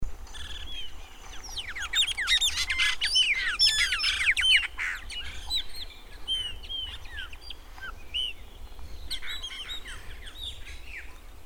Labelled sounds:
Chopi Blackbird (Gnorimopsar chopi)
- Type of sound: song
- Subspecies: chopi
- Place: Forestal Belga (Cruce Caballero), San Pedro, Misiones, Argentina
- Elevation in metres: 420
- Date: 2019-10-14 10:00